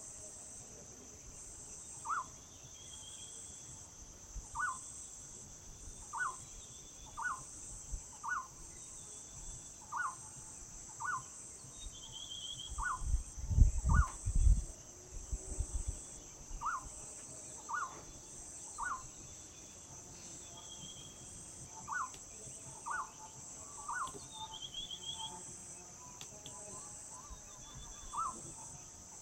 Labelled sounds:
Golden-throated Barbet (Psilopogon franklinii)
- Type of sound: call